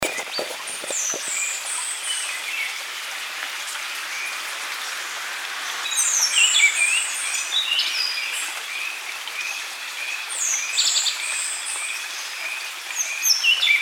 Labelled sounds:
Orange-billed Sparrow (Arremon aurantiirostris)
- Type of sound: song
- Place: Tunnel in Cordillera Escalera, San Martin, Peru
- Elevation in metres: 1100
- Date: 2013-07-05 06:30
- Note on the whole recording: Natural song from an unseen bird in dense understory of gully with dense humid vegetation near tunnel entrance in upper tropical forest